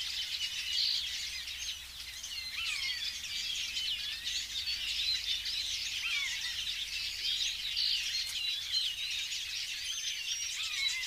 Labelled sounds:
Common Linnet (Linaria cannabina)